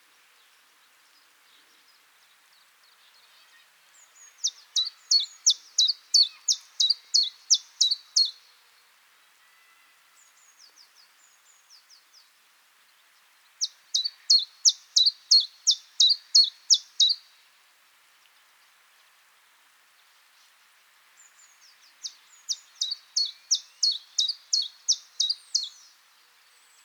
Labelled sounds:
Common Chiffchaff (Phylloscopus collybita)
- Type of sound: song